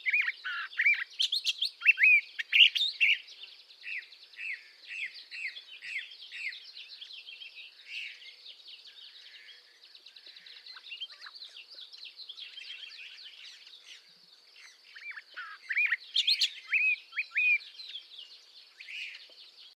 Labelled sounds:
Curve-billed Thrasher (Toxostoma curvirostre)
- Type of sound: song